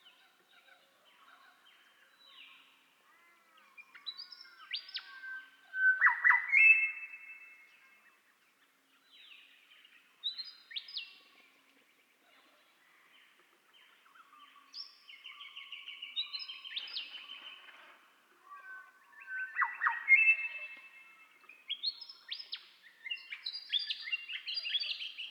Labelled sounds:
Grey Shrikethrush (Colluricincla harmonica)
- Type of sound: song